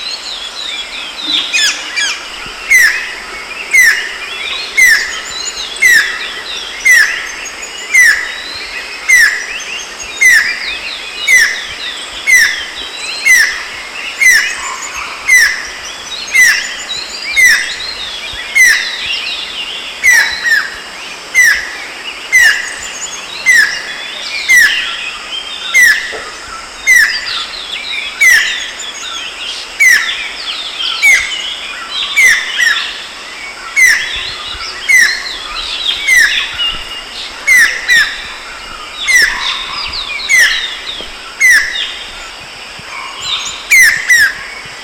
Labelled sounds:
Stork-billed Kingfisher (Pelargopsis capensis)
- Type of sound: song